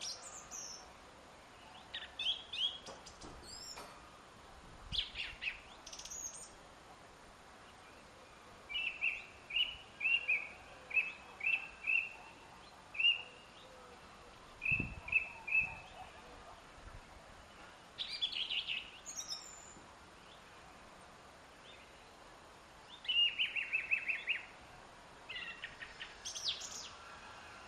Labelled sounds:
Song Thrush (Turdus philomelos)
- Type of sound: song